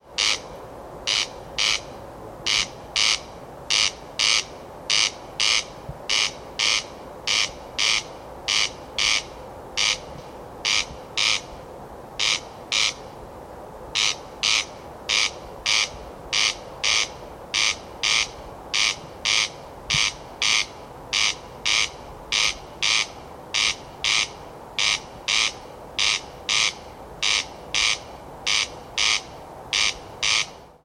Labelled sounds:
Corn Crake (Crex crex)
- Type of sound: song
- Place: Berlin, Berlin, Germany
- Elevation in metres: 70
- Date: 2014-06-10 00:00